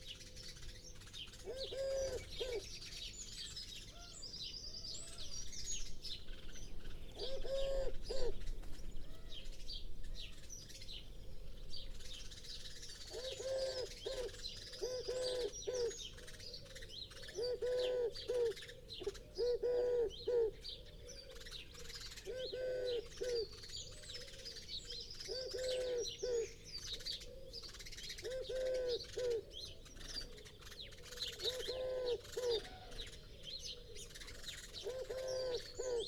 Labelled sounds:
Eurasian Collared Dove (Streptopelia decaocto)
- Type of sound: flight call, song
- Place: Ryedale District (near Helperthorpe), North Yorkshire, England, United Kingdom
- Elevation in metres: 80
- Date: 2015-05-04 05:45